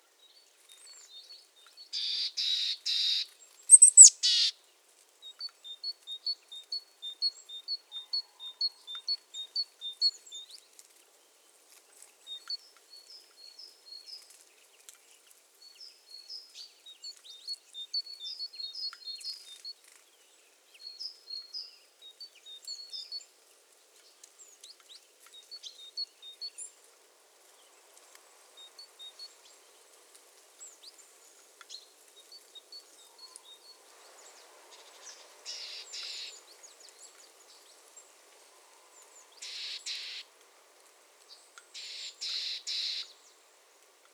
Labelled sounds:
Willow Tit (Poecile montanus)
- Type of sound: alarm call, call
- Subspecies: salicarius
- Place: Włodawa (near Wlodawa), włodawski, lubelskie, Poland
- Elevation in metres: 170
- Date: 2019-03-20 09:00